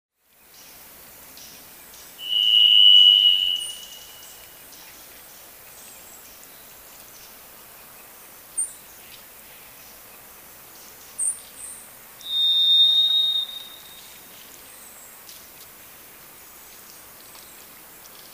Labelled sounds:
Varied Thrush (Ixoreus naevius)
- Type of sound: song
- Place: Patrick Point State Park, Humboldt County, California, United States
- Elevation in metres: 70
- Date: 2017-01-28 08:24